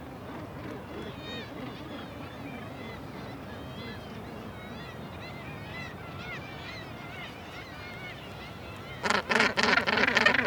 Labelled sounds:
Northern Gannet (Morus bassanus)
- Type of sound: call